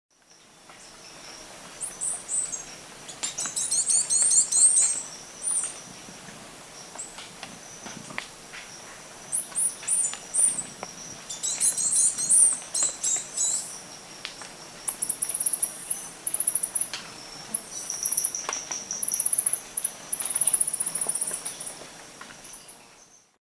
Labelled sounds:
Glistening-green Tanager (Chlorochrysa phoenicotis)
- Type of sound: alarm call, begging call, call
- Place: Esmeraldas: San Vicente Alto, Cordillera de Lachas, Cotacachi-Cayapas Ecological Reserve, Ecuador
- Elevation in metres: 1750
- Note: Moore et al. 2013: Bird Sounds of Ecuador DVD Agitated calls of adults, begging calls of a dependent juvenile, and alarm calls (twitter) before and after take-off